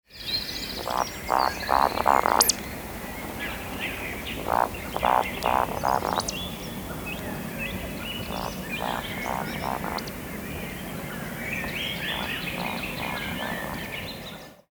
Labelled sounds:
Eurasian Woodcock (Scolopax rusticola)
- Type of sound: flight call, song
- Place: Väänikvere, Tartu Parish, Tartu maakond, Estonia
- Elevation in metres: 60
- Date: 2019-05-08 21:53